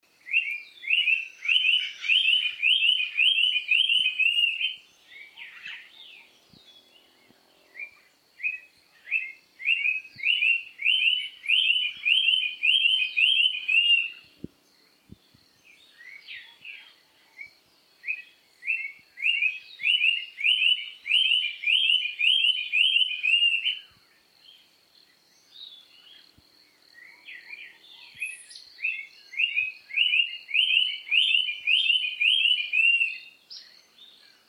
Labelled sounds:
Bright-rumped Attila (Attila spadiceus)
- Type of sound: song
- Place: Wilson Botanical Garden, Las Cruces, Puntaneras, Costa Rica
- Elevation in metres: 1200
- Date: 2014-03-26 07:30